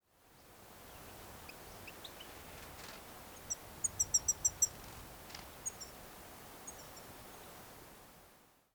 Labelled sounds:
European Goldfinch (Carduelis carduelis)
- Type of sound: flight call
- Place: Schlappinerjoch, Gargellen, Bez. Bludenz, Vorarlberg, Austria
- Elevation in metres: 2200
- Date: 2021-10-25 10:20